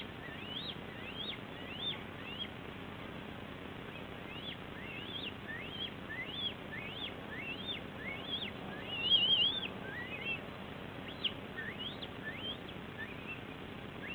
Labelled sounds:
Crested Honey Buzzard (Pernis ptilorhynchus)
- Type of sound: begging call